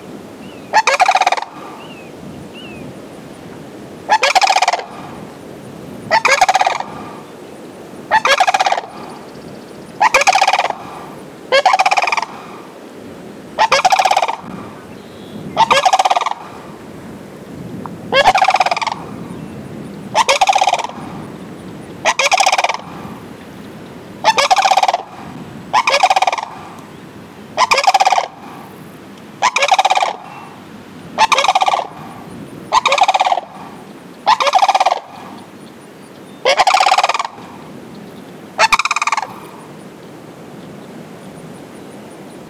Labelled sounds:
Sandhill Crane (Antigone canadensis)
- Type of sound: alarm call